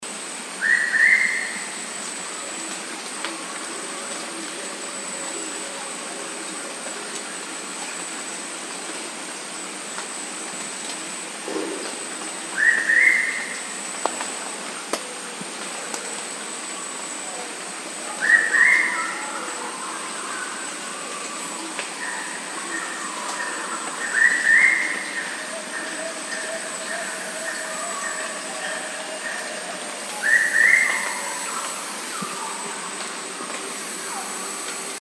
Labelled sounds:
Hooded Pitta (Pitta sordida)
- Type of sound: song
- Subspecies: novaeguineae
- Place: Elevala River, Western Province, Papua New Guinea
- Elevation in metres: 30
- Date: 2007-06-15 16:50